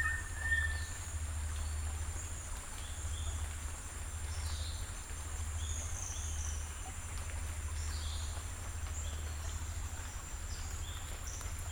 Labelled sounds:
Streak-chested Antpitta (Hylopezus perspicillatus)
- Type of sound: song